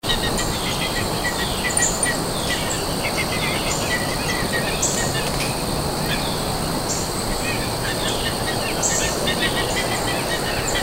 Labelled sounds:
Blue Jay (Cyanocitta cristata)
- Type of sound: call
- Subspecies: cristata
- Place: Knoxville, Tennessee, United States
- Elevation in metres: 300
- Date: 2010-09-29
- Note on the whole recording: two birds moving through the upper canopy, a bit of rattle from my dogs collar too